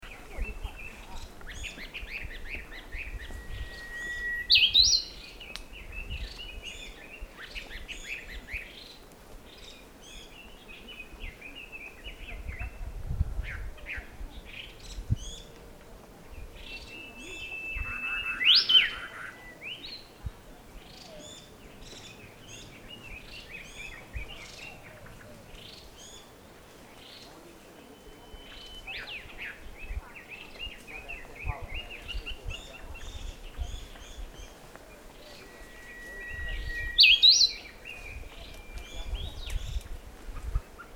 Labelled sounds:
Brown-flanked Bush Warbler (Horornis fortipes)
- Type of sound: song
- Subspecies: davidianus
- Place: Banshan Forest Park, China
- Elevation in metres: 50
- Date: 2013-04-11 06:30